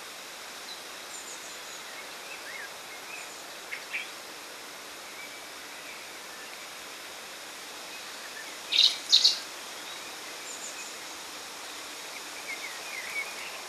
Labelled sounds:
Common Blackbird (Turdus merula)